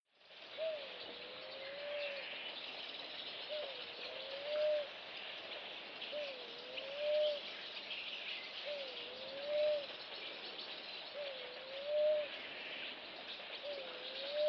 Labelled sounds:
Namaqua Dove (Oena capensis)
- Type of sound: song
- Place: Seekoei River 1, Karoo Gariep Nature Reserve, Hanover, Northern Cape, South Africa
- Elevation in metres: 1300
- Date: 2018-11-08 17:05
- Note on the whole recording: A male bird singing from a dry branch, between short bouts of preening activity, close to a Phragmites reedbed along the Seekoei River; early evening. Recording modified slightly, using high pass and low pass filtering, as well as slight amplification